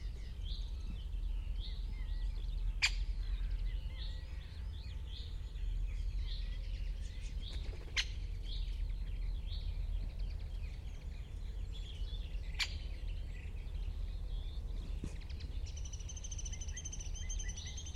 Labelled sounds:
Great Spotted Woodpecker (Dendrocopos major)
- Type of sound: call